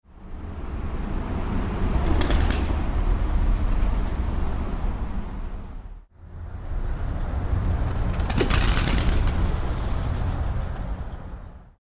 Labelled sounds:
Rock Dove (Columba livia)
- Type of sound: wing flapping display
- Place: Athens: Lake Vouliagmeni, Greece
- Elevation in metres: 5